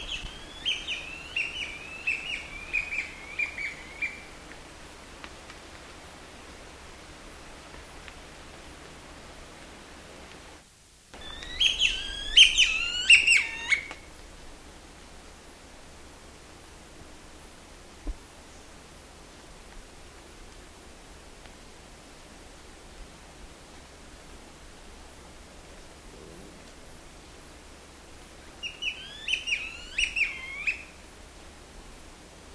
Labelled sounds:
Strong-billed Woodcreeper (Xiphocolaptes promeropirhynchus)
- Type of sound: song
- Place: PNN Chingaza, sector Palacio, Colombia
- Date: 2005-07-06 9:14